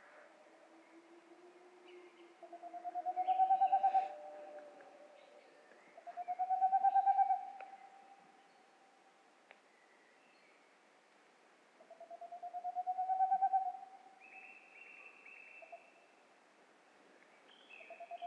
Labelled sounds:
Boreal Owl (Aegolius funereus)
- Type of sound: song